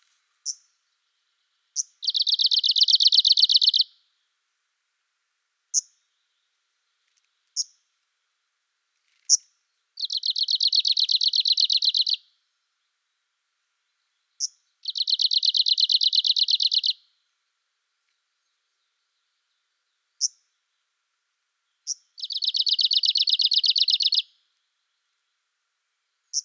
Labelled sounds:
Arctic Warbler (Phylloscopus borealis)
- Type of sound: call, song
- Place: Kabansky District, Buryatia, Russian Federation
- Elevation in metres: 440
- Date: 2019-06-26 05:00